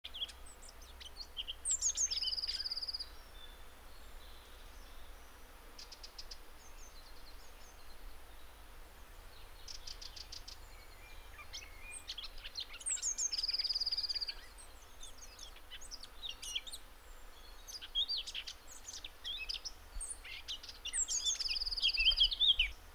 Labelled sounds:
Eurasian Blue Tit (Cyanistes caeruleus)
- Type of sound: song
- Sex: male
- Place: río jándula, sierra de andújar, jaén, andalucía, Spain
- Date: 2017-03-17